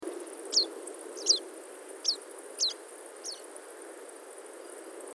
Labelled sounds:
Berthelot's Pipit (Anthus berthelotii)
- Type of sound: call
- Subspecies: berthelotii
- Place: Ponta do Pargo, Madeira, Portugal
- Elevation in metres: 300
- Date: 2009-08-04 15:03
- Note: Some more calls